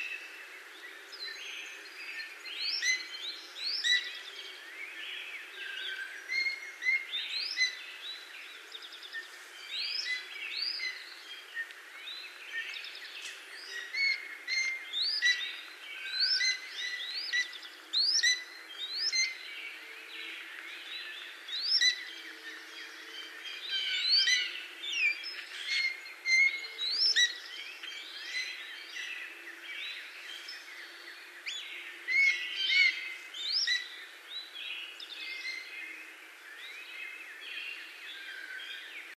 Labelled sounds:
Blue Jay (Cyanocitta cristata)
- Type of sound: call